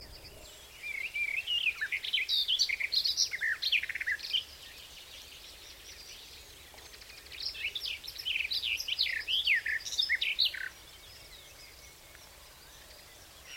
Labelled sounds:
Garden Warbler (Sylvia borin)
- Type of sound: song
- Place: Béruges, Vienne, Poitou-Charentes, France
- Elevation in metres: 130
- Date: 2013-06-01 07:00